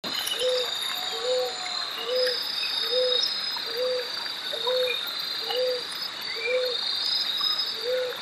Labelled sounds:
Ruddy Ground Dove (Columbina talpacoti)
- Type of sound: song
- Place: Varjão, Goiás, Brazil
- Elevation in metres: 600
- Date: 2017-07-02 09:13